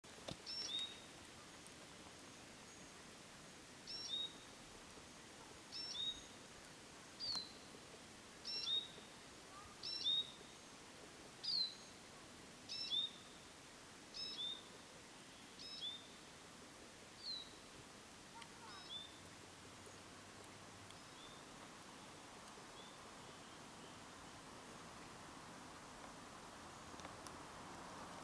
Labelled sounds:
Eurasian Siskin (Spinus spinus)
- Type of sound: song
- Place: Vyborgskiy rayon, Leningradskaya oblast', Russian Federation
- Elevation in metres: 40
- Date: 2017-05-07 16:00